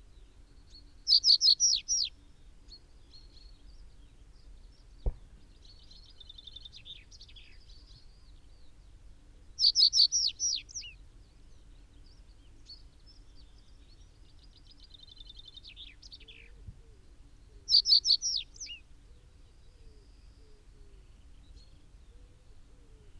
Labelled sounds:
Common Reed Bunting (Emberiza schoeniclus)
- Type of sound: song